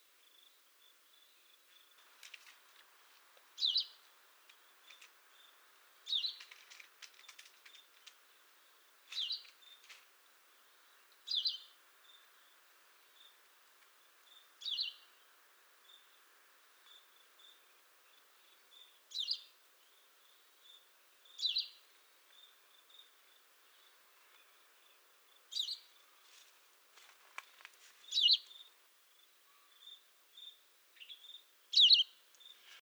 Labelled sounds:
Painted Whitestart (Myioborus pictus)
- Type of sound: vesper calling